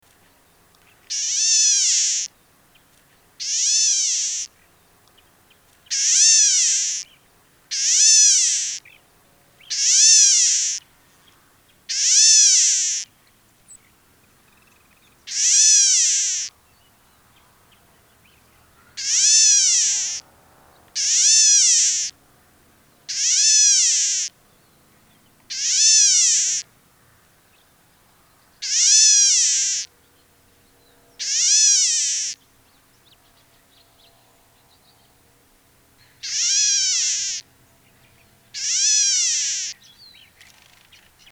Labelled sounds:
California Gnatcatcher (Polioptila californica)
- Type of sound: call
- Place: Kabian Park, Riverside Co., California, United States
- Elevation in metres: 460
- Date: 2014-09-01 08:20
- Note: natural vocalization; calls from one of a pair of birds moving low through fairly tall chaparral in a gully